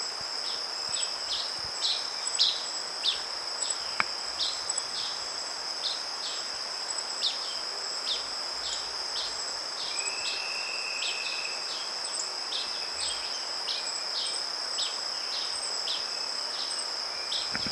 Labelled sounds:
Ashy-bellied White-eye (Zosterops citrinella)
- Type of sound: call
- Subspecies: albiventris
- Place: Mt Waiwuli near Letwurung, East Babar, Maluku Barat Daya, Maluku, Indonesia
- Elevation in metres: 300
- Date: 2011-08-11 09:00